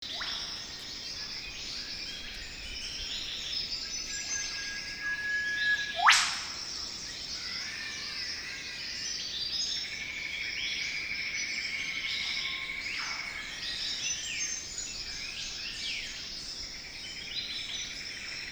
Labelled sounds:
Eastern Whipbird (Psophodes olivaceus)
- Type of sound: song
- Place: Lamington National Park (near O'reilly), Queensland, Australia
- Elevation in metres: 900
- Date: 2011-10-22 06:30